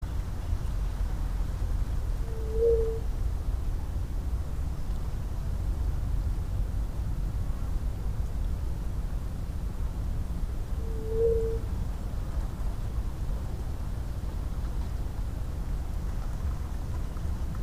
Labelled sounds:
White-tipped Dove (Leptotila verreauxi)
- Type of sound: song
- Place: Mossoró, Mossoró, Rio Grande do Norte, Brazil
- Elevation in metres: 10
- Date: 2018-01-08 10:46